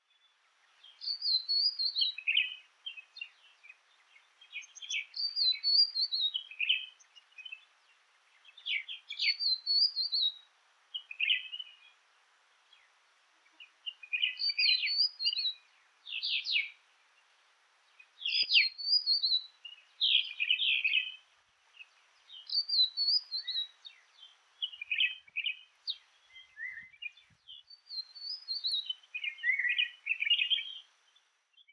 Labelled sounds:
Verditer Flycatcher (Eumyias thalassinus)
- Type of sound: song
- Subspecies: thalassinus
- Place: Muang Nan Highlands (Buffalo farm area), Luang Prabang, Laos
- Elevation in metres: 1700
- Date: 2023-04-16 11:00